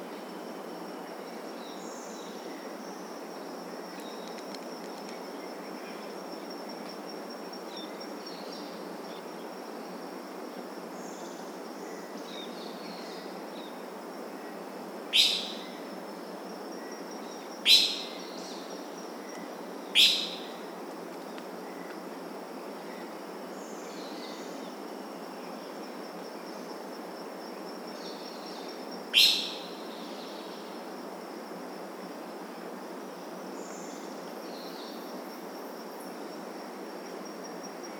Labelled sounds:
Pale-browed Treehunter (Cichlocolaptes leucophrus)
- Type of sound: call